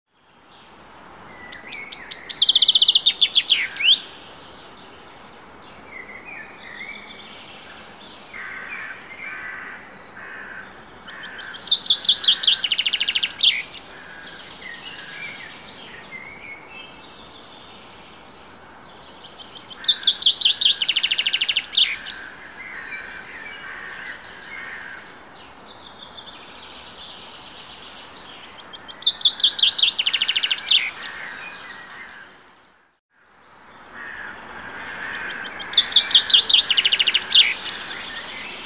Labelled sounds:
Common Chaffinch (Fringilla coelebs)
- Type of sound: song
- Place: Parc-Ed-J-Klein, Luxembourg, Luxembourg
- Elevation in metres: 300
- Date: 2015-05-29 05:10
- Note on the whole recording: Adult male singing from mid strata in an urban park